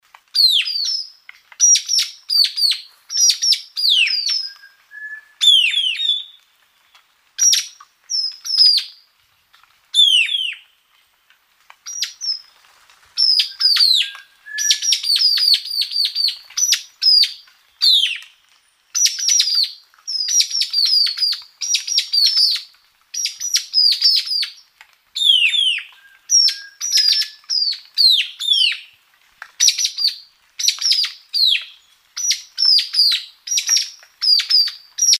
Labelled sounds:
White-capped Tanager (Sericossypha albocristata)
- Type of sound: call
- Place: ECOAN Lodge, Abra Patricia, Peru
- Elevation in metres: 2300
- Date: 2010-12-30